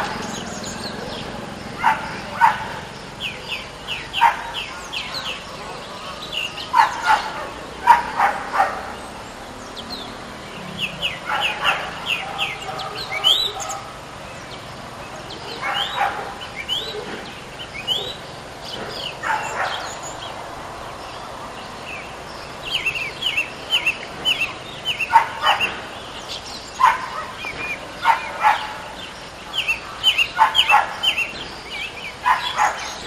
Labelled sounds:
Song Thrush (Turdus philomelos)
- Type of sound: song